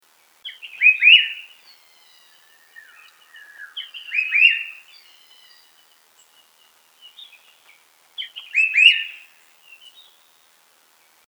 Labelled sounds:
Red-tailed Vanga (Calicalicus madagascariensis)
- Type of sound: song
- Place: Bemenavika, Madagascar
- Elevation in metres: 1700
- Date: 2012-10-17